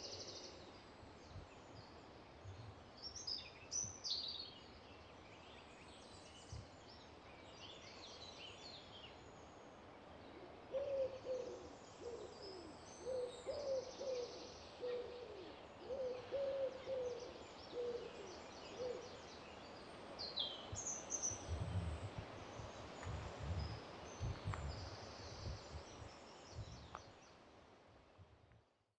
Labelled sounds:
Common Wood Pigeon (Columba palumbus)
- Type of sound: song